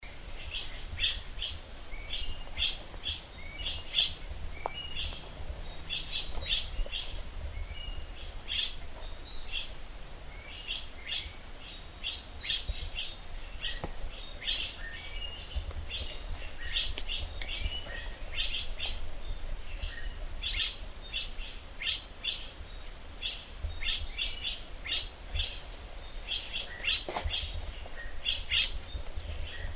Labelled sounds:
Cachar Bulbul (Iole cacharensis)
- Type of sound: call
- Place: Rangamati Sadar Upazila, Rangamati Hill District, Chittagong Division, Bangladesh
- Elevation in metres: 190
- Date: 2013-11-27 14:00